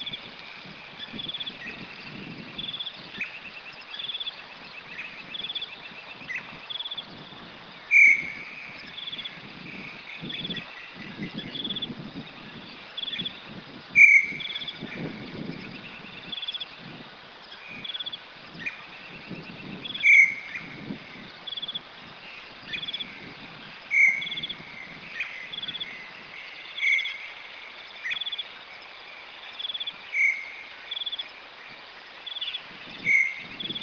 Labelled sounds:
Brown Tinamou (Crypturellus obsoletus)
- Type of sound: song